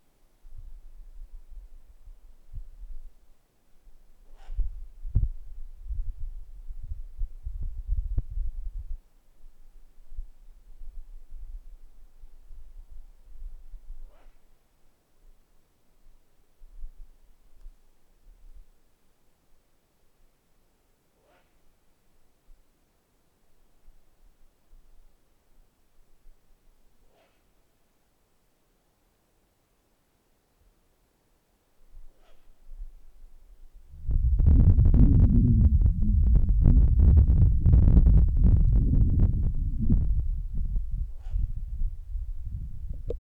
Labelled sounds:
Ural Owl (Strix uralensis)
- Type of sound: call